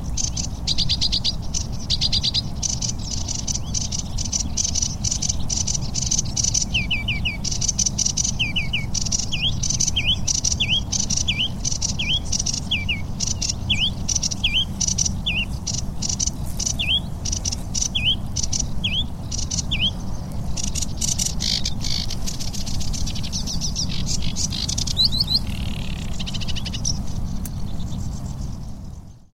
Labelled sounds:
Sedge Warbler (Acrocephalus schoenobaenus)
- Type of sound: song